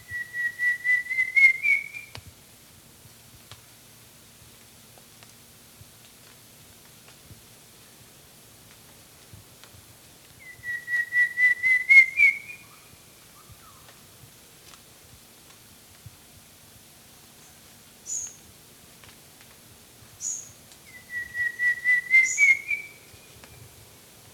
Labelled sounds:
Speckle-breasted Antpitta (Cryptopezus nattereri)
- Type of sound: song